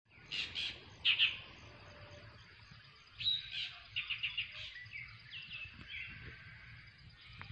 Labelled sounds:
Fork-tailed Drongo (Dicrurus adsimilis)
- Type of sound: flight call
- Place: Mandegee farm, oloitoktok, Kenya
- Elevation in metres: 1500
- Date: 2020-12-01 18:37